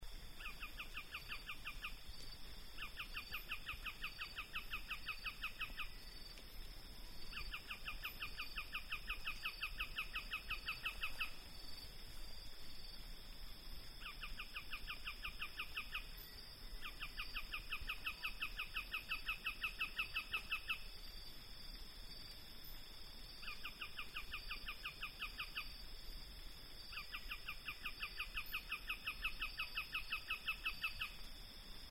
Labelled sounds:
Magdalena Tapaculo (Scytalopus rodriguezi)
- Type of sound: song
- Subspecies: yariguiorum
- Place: RNA Reinita Cielo Azul, San Vicente de Chucuri, Santander, Colombia
- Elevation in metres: 1850
- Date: 2013-06-18 15:00